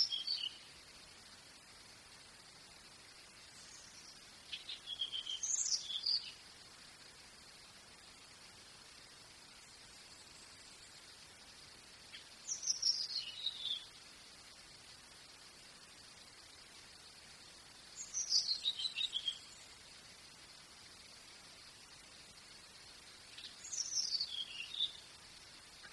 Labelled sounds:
Fulvous-chested Jungle Flycatcher (Cyornis olivaceus)
- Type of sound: song